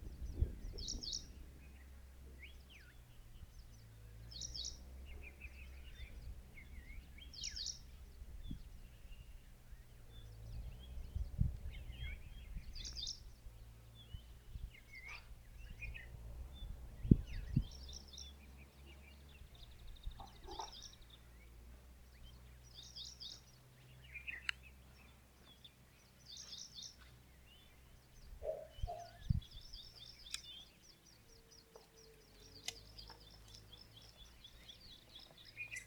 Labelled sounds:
African Pipit (Anthus cinnamomeus)
- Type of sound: song